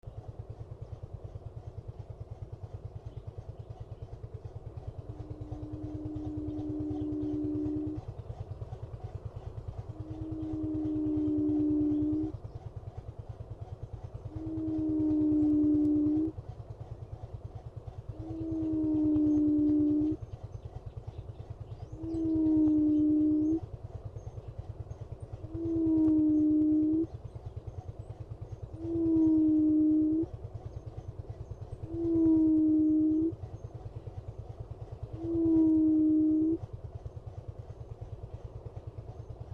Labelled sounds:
Common Buttonquail (Turnix sylvaticus)
- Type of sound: song
- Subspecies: sylvaticus
- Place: sidi moussa-oualidia, el jadida, marruecos, Morocco
- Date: 2017-06-21